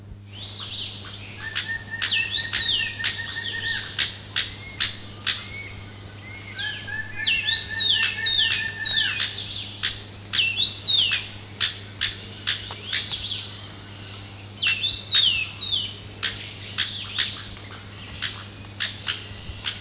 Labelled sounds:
Red-crowned Ant Tanager (Habia rubica)
- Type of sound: call
- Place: Cocha Cashu Biological Station, Manu National Park, Peru
- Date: 2001-09-23
- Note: series call notes. Habitat: Evergreen lowland forest, Flood plain forest. Ref: CC9A535